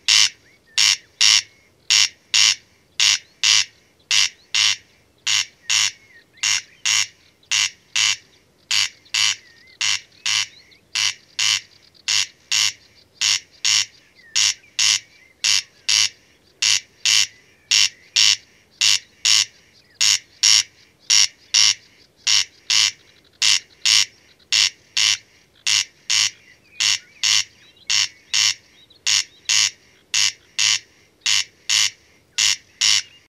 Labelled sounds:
Corn Crake (Crex crex)
- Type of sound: song